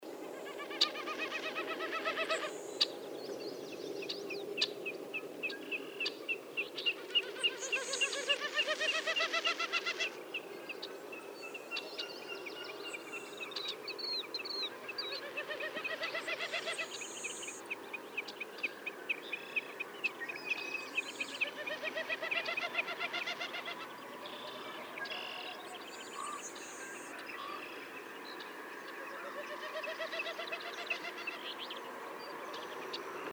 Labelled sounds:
Wilson's Snipe (Gallinago delicata)
- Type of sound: song
- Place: Rocky View County, Division No. 6, Alberta, Canada
- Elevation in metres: 1300
- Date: 2014-06-09 06:37
- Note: loud vehicles; Horse Creek marshes